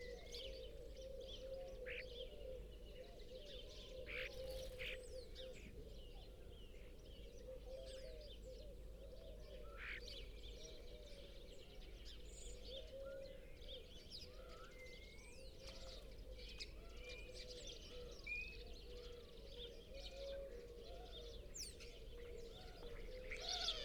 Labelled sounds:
Common Starling (Sturnus vulgaris)